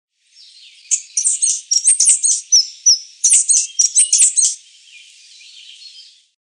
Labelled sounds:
Golden-tailed Sapphire (Chrysuronia oenone)
- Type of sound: song
- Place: Paria peninsula hills, Sucre, Venezuela
- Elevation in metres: 600
- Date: 1994-04-01
- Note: ID certainty 100%. (Archiv. tape 9 side A track 2 seq. A)